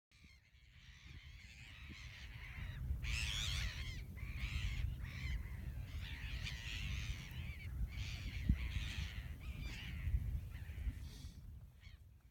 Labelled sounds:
Black-headed Gull (Chroicocephalus ridibundus)
- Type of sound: call, flight call
- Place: Vila Franca de Xira (near Portas do Capitão Mór), Vila Franca de Xira, Lisboa, Portugal
- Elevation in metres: 0
- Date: 2018-12-03 11:00
- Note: The recording was not significantly modified. Habitat: rice field at the Tejo estuary (Tagus Estuary Nature Reserve). Behavior: gulls in flight within a few meters of the water in the rice field. Are these cries by Black-headed Gull Chroicocephalus ridibundus?